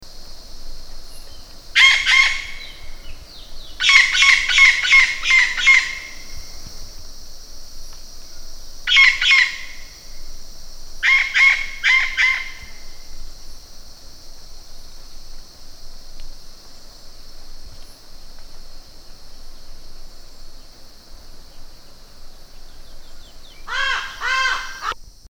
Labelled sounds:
Eclectus Parrot (Eclectus roratus)
- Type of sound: call, flight call
- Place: Isabel Island - 500m sw of Tiratonga village, Solomon Islands
- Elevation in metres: 500
- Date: 2015-09-22 08:17
- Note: flight then perched